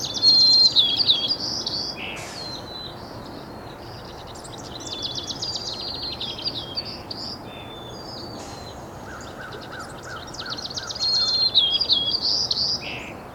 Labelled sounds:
White-crowned Sparrow (Zonotrichia leucophrys)
- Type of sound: song